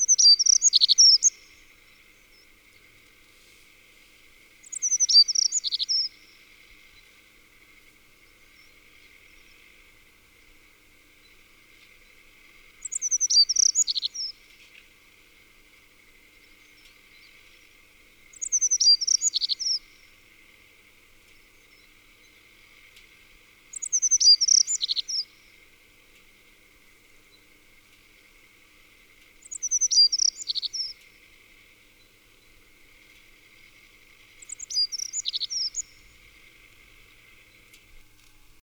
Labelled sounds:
Brown Accentor (Prunella fulvescens)
- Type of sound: song